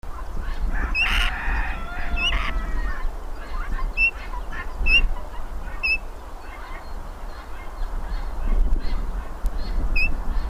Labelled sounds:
Black-winged Kite (Elanus caeruleus)
- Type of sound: call, flight call
- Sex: female, male
- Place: espartinas, sevilla, andalucía, Spain
- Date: 2017-01-07